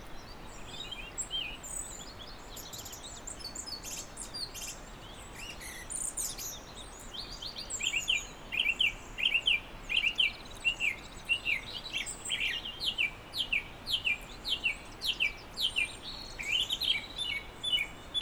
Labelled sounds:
Song Thrush (Turdus philomelos)
- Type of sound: song